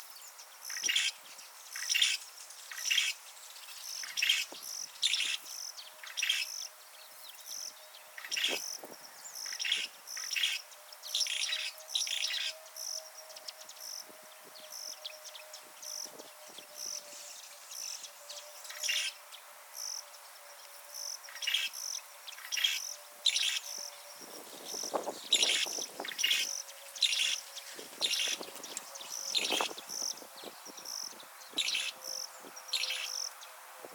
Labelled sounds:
Long-tailed Fiscal (Lanius cabanisi)
- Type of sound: song
- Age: adult
- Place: Nairobi National Park, Nairobi County, Kenya
- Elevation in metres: 1600
- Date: 2023-11-28 14:15
- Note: Bird singing at the top of whistling thorn bush. Recording amplified and high pass filter applied using Audacity